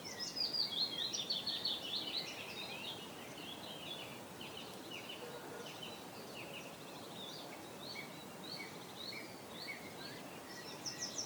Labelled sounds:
Willow Warbler (Phylloscopus trochilus)
- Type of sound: song